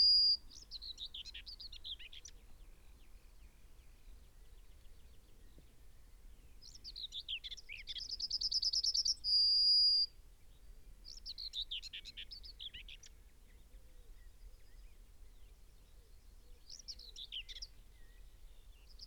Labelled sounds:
Yellowhammer (Emberiza citrinella)
- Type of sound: song